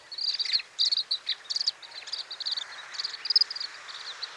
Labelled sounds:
Red-necked Stint (Calidris ruficollis)
- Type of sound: flight call
- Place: Ögiy, Ulziit, Arkhangai, Mongolia
- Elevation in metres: 1300
- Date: 2022-09-09 08:00